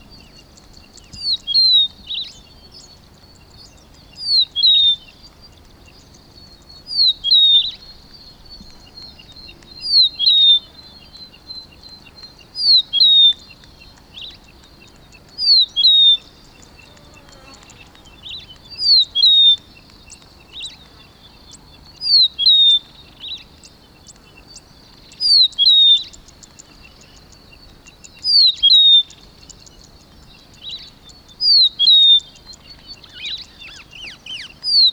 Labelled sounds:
Rufous-naped Lark (Mirafra africana)
- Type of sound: song